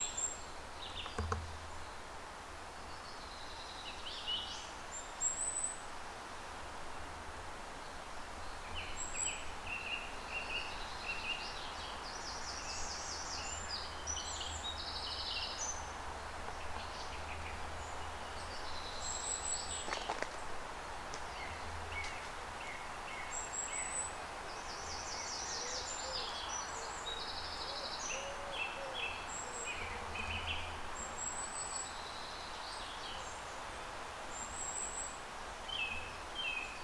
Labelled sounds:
Common Firecrest (Regulus ignicapilla)
- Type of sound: call, subsong
- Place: Great Britain (near West Parley), Dorset, England, United Kingdom
- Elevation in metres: 30
- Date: 2021-05-03 08:47